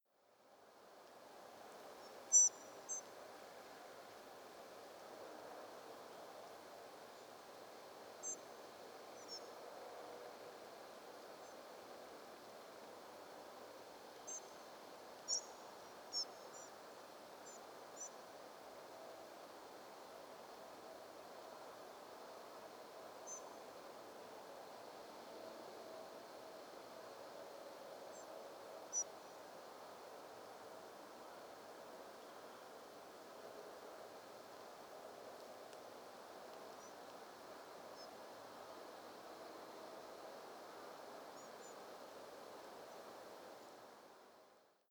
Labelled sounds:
Spotted Flycatcher (Muscicapa striata)
- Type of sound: nocturnal flight call
- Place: Tarnos, Landes, Nouvelle-Aquitaine, France
- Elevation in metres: 40
- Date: 2023-05-18 03:50